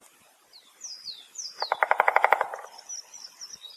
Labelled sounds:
Eurasian Three-toed Woodpecker (Picoides tridactylus)
- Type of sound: drumming
- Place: Feldberg, Schwarzwald (Blackwood Forest), Germany
- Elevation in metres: 1350
- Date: 2010-05-26 13:00